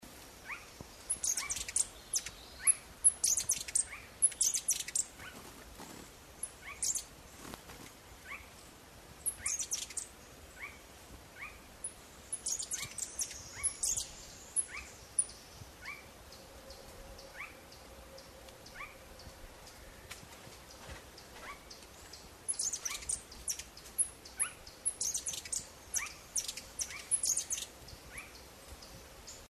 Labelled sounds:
Speckled Hummingbird (Adelomyia melanogenys)
- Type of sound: song
- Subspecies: melanogenys
- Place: Parque Universitario (PUEAR), Universidad Nacional de Loja, Loja, Ecuador
- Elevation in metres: 2200
- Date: 2012-09-08 06:30